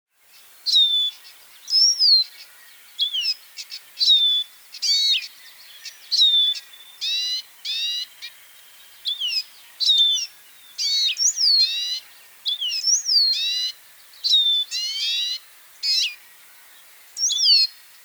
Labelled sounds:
Lesser Goldfinch (Spinus psaltria)
- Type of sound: call
- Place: Bird and Butterfly Garden, Tijuana River Valley Regional Park, San Diego Co, California, United States
- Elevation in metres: 10
- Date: 2022-03-24 07:01
- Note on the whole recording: pair high in tree